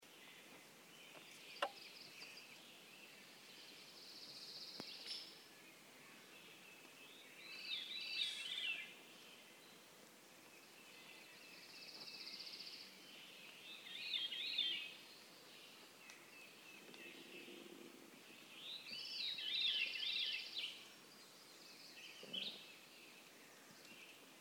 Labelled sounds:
Veery (Catharus fuscescens)
- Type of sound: song
- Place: Caroline (near Brooktondale), Tompkins County, New York, United States
- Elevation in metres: 460
- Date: 2020-06-14 07:30